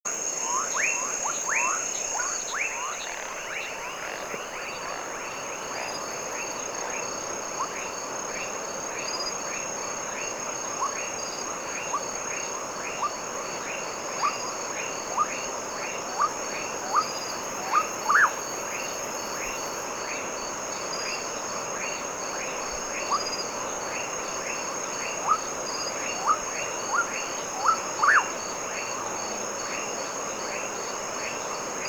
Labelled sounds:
Pauraque (Nyctidromus albicollis)
- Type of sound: call
- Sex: male
- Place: Bosque El Algarrobo, Vereda San Pedro, Tamara, Casanare, Colombia
- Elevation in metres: 560
- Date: 2015-03-23 18:30
- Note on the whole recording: Un individuo en potrero. ID accurancy: 100%. Habitat: Potrero. Distance to mic: 20 m. Tascam DR-100MKII, Sennheiser ME66. Reference: 150321_2176